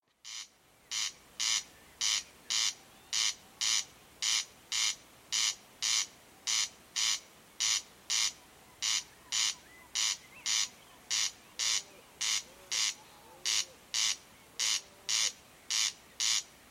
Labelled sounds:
Corn Crake (Crex crex)
- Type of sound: song
- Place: Paldiski linn, Harju maakond, Estonia
- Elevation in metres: 10
- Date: 2016-06-13 03:00